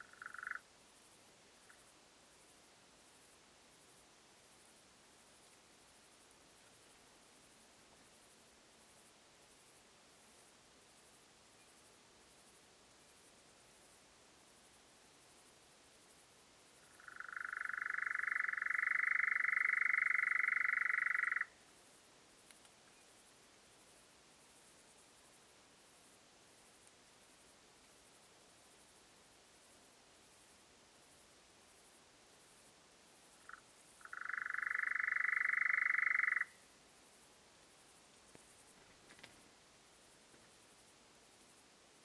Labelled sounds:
European Nightjar (Caprimulgus europaeus)